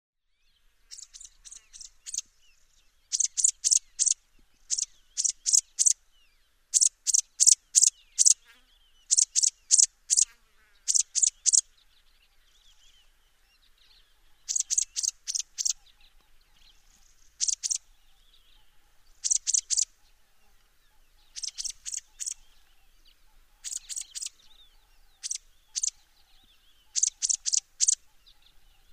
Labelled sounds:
Red-pate Cisticola (Cisticola ruficeps)